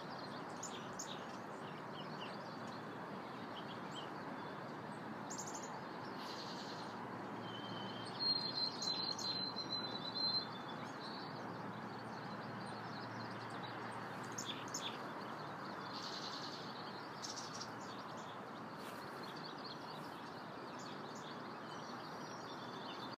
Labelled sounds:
White-throated Sparrow (Zonotrichia albicollis)
- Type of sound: song